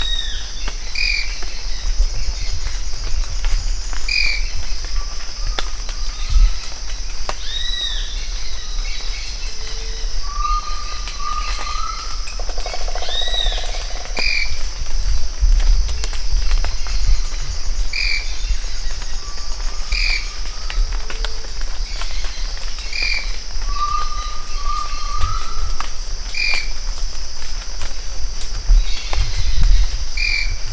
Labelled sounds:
Acre Tody-Tyrant (Hemitriccus cohnhafti)
- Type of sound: song